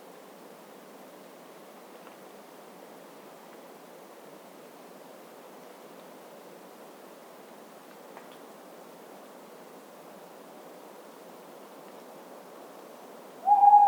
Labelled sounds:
Tawny Owl (Strix aluco)
- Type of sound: song